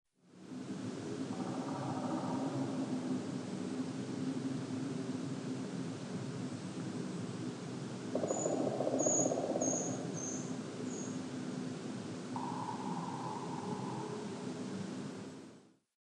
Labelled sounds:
Eurasian Three-toed Woodpecker (Picoides tridactylus)
- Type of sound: drumming
- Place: Södra Flänningen, N of Östervåla, Uppland, Sweden
- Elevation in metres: 70
- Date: 2014-03-18 06:00